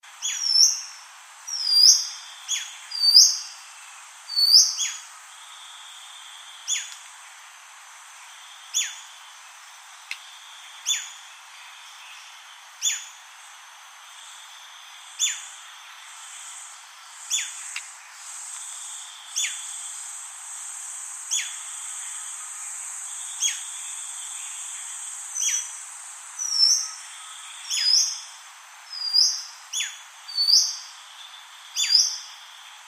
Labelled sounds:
Brazilian Laniisoma (Laniisoma elegans)
- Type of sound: song
- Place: Green Trail, Reserva Ecológica de Guapiaçu, RJ, Brazil
- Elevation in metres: 605
- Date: 2015-11-25 12:00